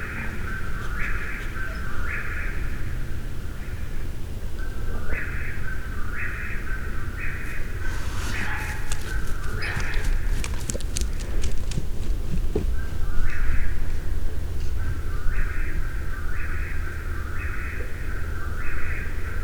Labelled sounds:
Eastern Whip-poor-will (Antrostomus vociferus)